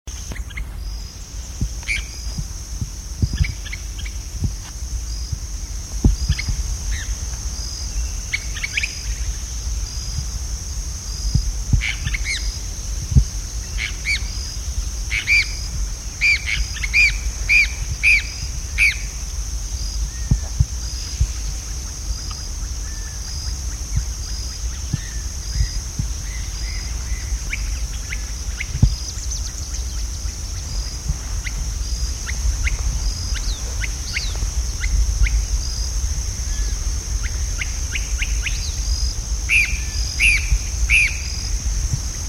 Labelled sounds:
Brown-crested Flycatcher (Myiarchus tyrannulus)
- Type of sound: song
- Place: Brazil Hyacinth Valley camp, Piaui, Brazil
- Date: 2001-06-18 7:54